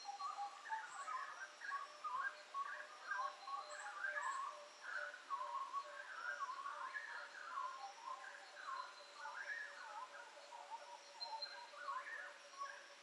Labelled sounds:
Tawny-bellied Screech Owl (Megascops watsonii)
- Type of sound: song